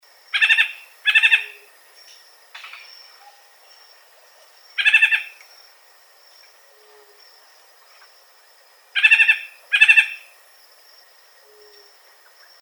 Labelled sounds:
Santa Marta Foliage-gleaner (Clibanornis rufipectus)
- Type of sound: song
- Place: RNA El Dorado, below lodge, Colombia
- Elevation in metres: 1800
- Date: 2013-03-11